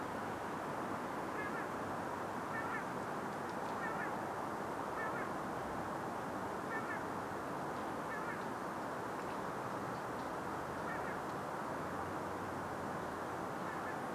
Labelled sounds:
Common Quail (Coturnix coturnix)
- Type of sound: flight call, nocturnal flight call
- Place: Savigny-sur-Orge, Essonne, Île-de-France, France
- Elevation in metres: 50
- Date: 2019-05-31 01:46
- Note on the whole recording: Only the "muffled" calls... but a lot... 44 !!